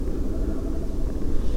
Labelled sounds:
Tawny Owl (Strix aluco)
- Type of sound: subsong
- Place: Montsià (near Alcanar), Tarragona, Catalunya, Spain
- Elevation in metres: 220
- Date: 2020-02-20 20:00
- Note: Typical Mediterranean bushland-maquia with a line of Holm Oaks mixed with Aleppo pines at the bottom of the valley